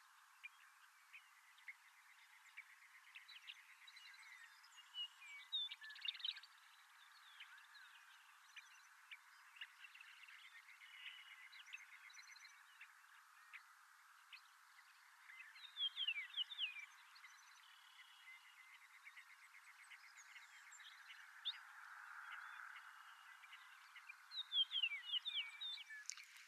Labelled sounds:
Western Meadowlark (Sturnella neglecta)